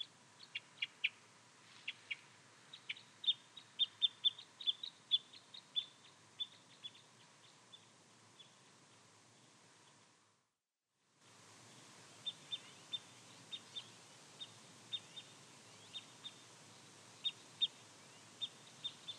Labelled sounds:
Parrot Crossbill (Loxia pytyopsittacus)